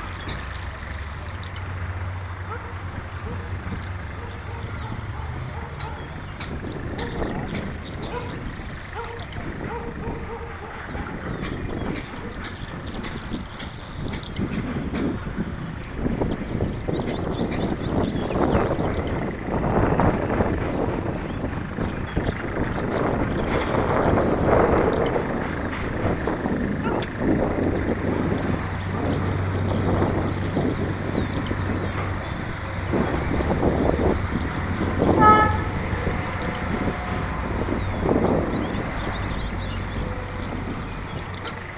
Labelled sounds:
Blue-and-white Swallow (Pygochelidon cyanoleuca)